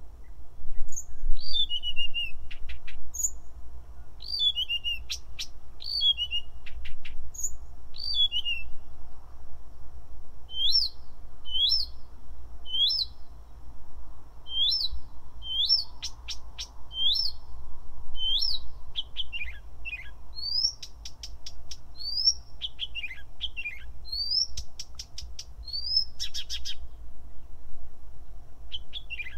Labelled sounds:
Blyth's Reed Warbler (Acrocephalus dumetorum)